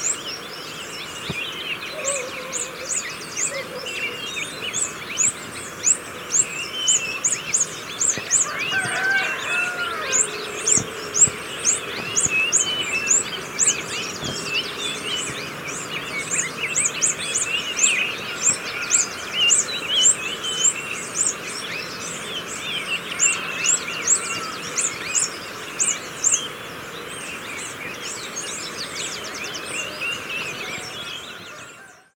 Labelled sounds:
Rufous-chested Tanager (Thlypopsis ornata)
- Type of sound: song